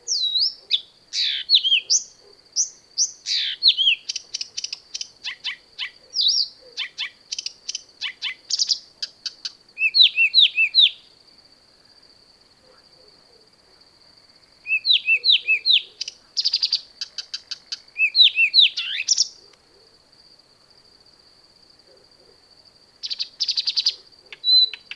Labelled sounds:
Blyth's Reed Warbler (Acrocephalus dumetorum)
- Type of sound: song